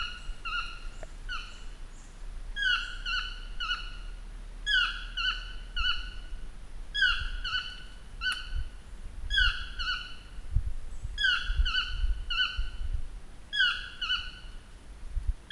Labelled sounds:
Yellow-throated Toucan (Ramphastos ambiguus)
- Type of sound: song